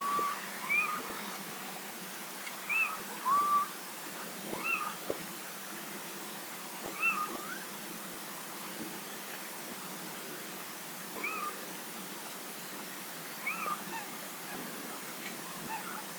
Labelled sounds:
Little Owl (Athene noctua)
- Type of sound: song
- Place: Zwevegem, West-Vlaanderen, Vlaams Gewest, Belgium
- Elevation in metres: 20
- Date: 2015-04-02 22:30